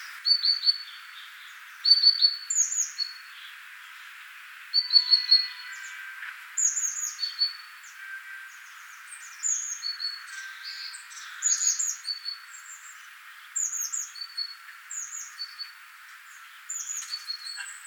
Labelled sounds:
Great Tit (Parus major)
- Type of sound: call
- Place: Augsburg, Vogelmauer 13, Germany
- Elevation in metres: 480
- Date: 2016-02-07 09:00
- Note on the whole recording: in neighbours gardens --- Great Tit,call-[0:00-0:44]+House Sparrow+Chloris chloris,call-[0:51]